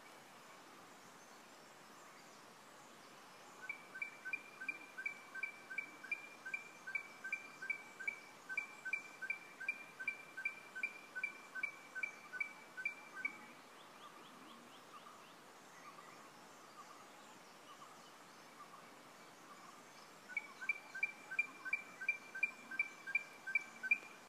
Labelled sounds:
Greater Racket-tailed Drongo (Dicrurus paradiseus)
- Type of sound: call